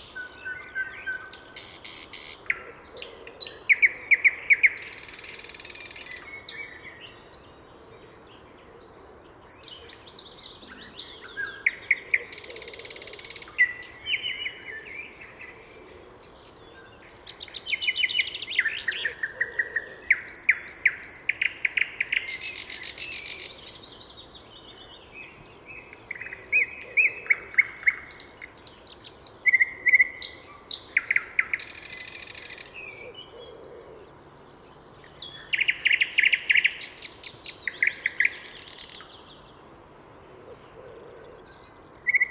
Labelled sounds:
Thrush Nightingale (Luscinia luscinia)
- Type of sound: song